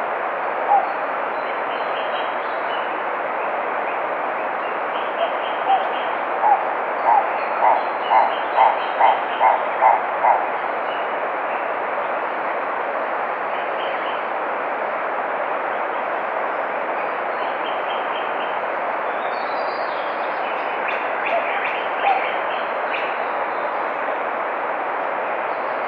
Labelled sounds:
Fischer's Turaco (Tauraco fischeri)
- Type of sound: song